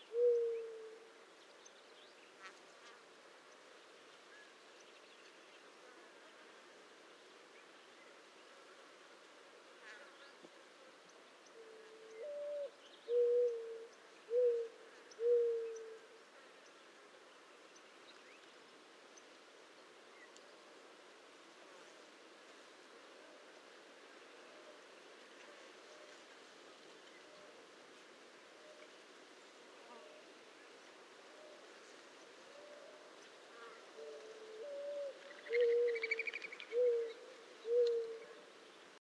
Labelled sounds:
Mourning Dove (Zenaida macroura)
- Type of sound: song